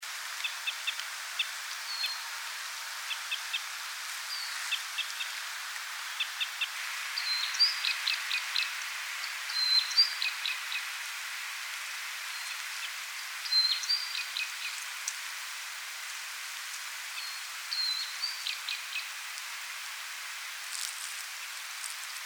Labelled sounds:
Red Crossbill (Loxia curvirostra)
- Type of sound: call, song
- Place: Sowno, Western Pomerania, Poland
- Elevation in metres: 30
- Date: 2020-03-04 13:00